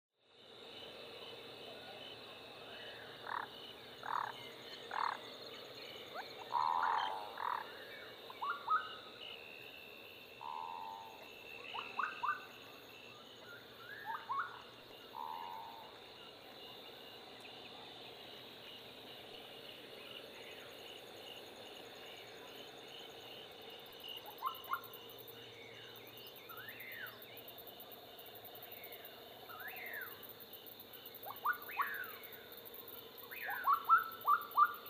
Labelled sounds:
Pauraque (Nyctidromus albicollis)
- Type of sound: call, song
- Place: Bentsen-Rio Grande SP, Texas, United States
- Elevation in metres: 40
- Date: 2015-05-12 20:35
- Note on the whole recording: interactions at the beginning, then they separated, two or three birds involved in close calling